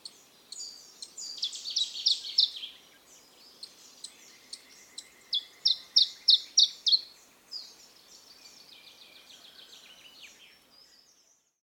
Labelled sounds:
Iberian Chiffchaff (Phylloscopus ibericus)
- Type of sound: song